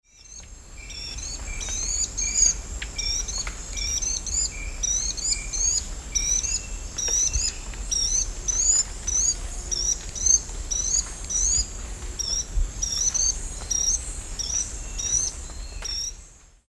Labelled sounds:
Southern Nightingale-Wren (Microcerculus marginatus)
- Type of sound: begging call
- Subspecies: occidentalis
- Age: juvenile
- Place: Esmeraldas: Playa de Oro, village and vicinity, Río Santiago, Ecuador
- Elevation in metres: 330
- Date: 1997-05-07